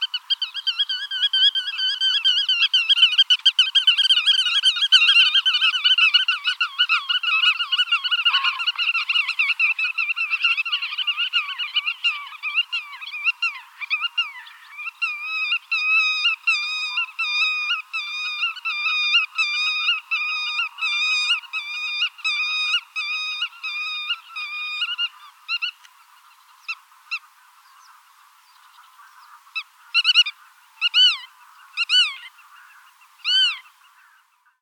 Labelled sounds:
Black-tailed Godwit (Limosa limosa)
- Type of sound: song